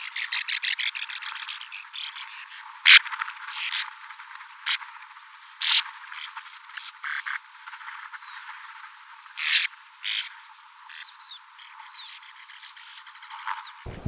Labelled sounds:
Pale Martin (Riparia diluta)